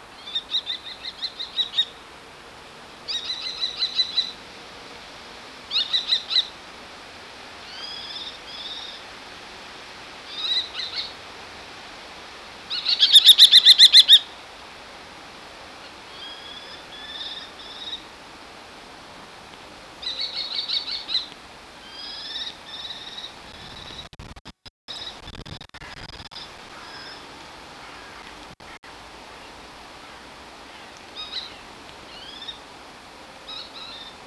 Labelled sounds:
Common Kestrel (Falco tinnunculus)
- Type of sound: call